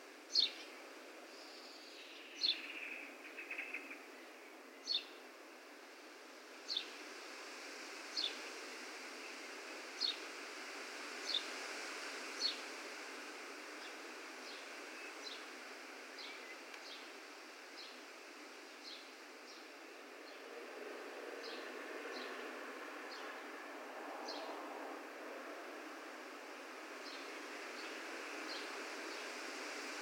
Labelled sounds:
House Sparrow (Passer domesticus)